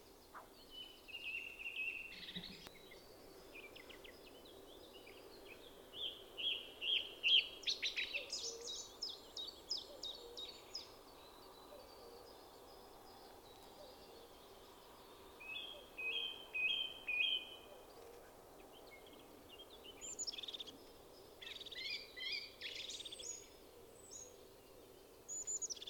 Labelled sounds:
Song Thrush (Turdus philomelos)
- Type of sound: song